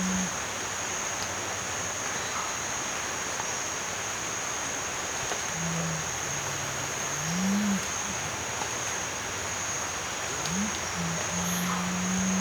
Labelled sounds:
Salvin's Curassow (Mitu salvini)
- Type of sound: song